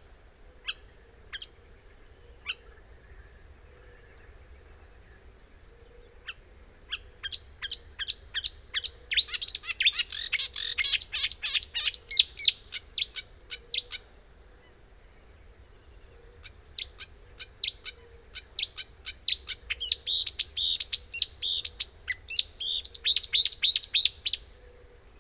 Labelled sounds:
Marsh Warbler (Acrocephalus palustris)
- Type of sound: song